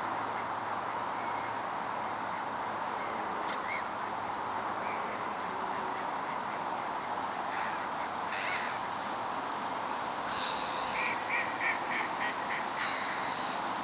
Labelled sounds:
Black-headed Gull (Chroicocephalus ridibundus)